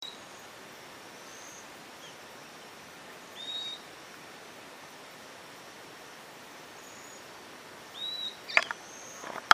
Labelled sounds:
Southern Beardless Tyrannulet (Camptostoma obsoletum)
- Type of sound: call
- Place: Porto Estrela, Mato Grosso, Brazil
- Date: 2017-03-05 06:00